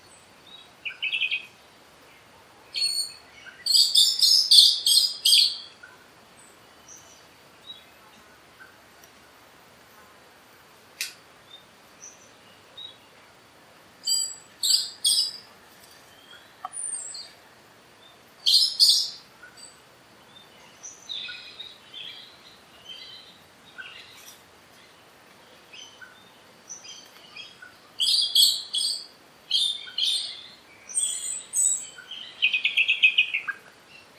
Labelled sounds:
Blacksmith Thrush (Turdus subalaris)
- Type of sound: song
- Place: Setor Samambaia, mata seca, perto da UFG-Agronomia, Goiânia-Goiás, Brazil
- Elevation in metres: 750
- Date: 2019-09-12 8:31